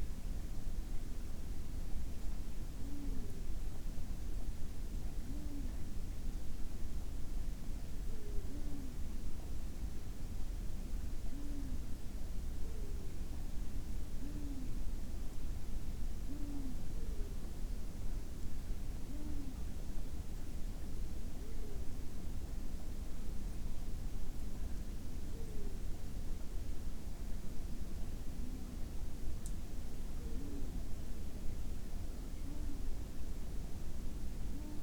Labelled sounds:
Long-eared Owl (Asio otus)